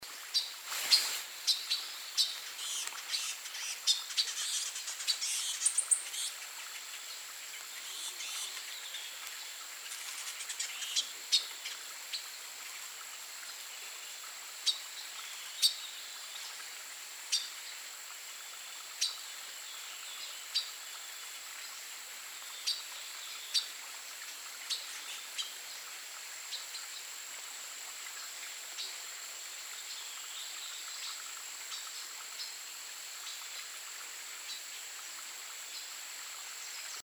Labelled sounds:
Huallaga Tanager (Ramphocelus melanogaster)
- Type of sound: call
- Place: Afluente, San Martin, Peru
- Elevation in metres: 1400
- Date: 2013-07-01 09:30
- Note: Response to playback from a pair of birds high in trees amid clearings and second growth in upper tropical habitat. Sex of vocalizing bird not determined